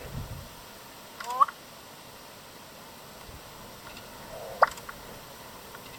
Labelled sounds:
Black-bellied Bustard (Lissotis melanogaster)
- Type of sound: song
- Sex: male
- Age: adult
- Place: Kruger NP, Ehlanzeni District Municipality, Mpumalanga, South Africa
- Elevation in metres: 320
- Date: 2022-11-26 17:00